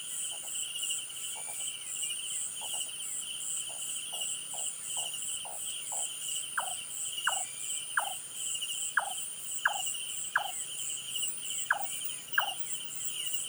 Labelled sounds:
Large-tailed Nightjar (Caprimulgus macrurus)
- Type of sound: song
- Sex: male
- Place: Song Phi Nong, Kaeng Krachan District, Phetchaburi, Thailand
- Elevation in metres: 110
- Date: 2023-11-23 21:47
- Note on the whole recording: High-Pass-filtered with frequency 300 Hz and roll-off 6 dB. Audiomoth deployed by my colleague Manuel Weidler